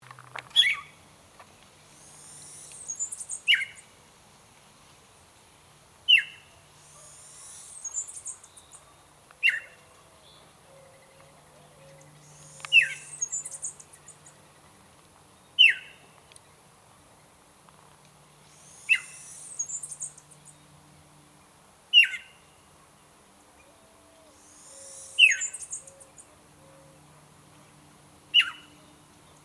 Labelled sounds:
Pearly-eyed Thrasher (Margarops fuscatus)
- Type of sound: song
- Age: adult
- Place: Coco, Lapa, Salinas, Puerto Rico
- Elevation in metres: 10
- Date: 2022-02-01 10:00
- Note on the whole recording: About 5m away in dry forest